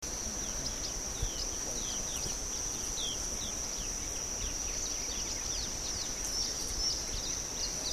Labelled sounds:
Northern Yellow White-eye (Zosterops senegalensis)
- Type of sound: song
- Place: Kisere Forest (2X2kms) next to Kakamega Forest, Kenya
- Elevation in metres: 1600
- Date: 2012-04-08
- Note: Agricultural land on edge of rain forest